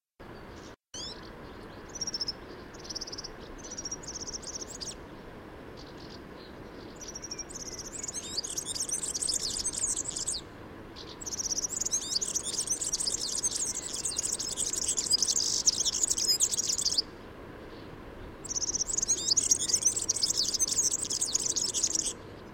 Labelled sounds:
European Serin (Serinus serinus)
- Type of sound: call, song
- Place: Kosovo Brezovica, Sar planina Mts
- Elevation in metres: 1740
- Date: 2010-07-18 19:12